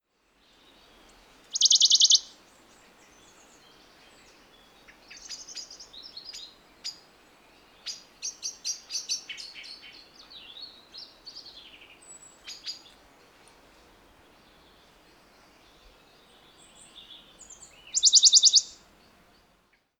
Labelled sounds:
Western Bonelli's Warbler (Phylloscopus bonelli)
- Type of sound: song
- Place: Feija National Park, Ain Draham, Jendouba, Tunisia
- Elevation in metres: 750
- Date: 2015-05-12 19:00